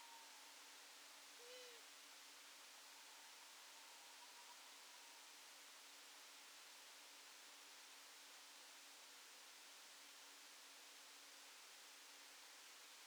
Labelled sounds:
Long-eared Owl (Asio otus)
- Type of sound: song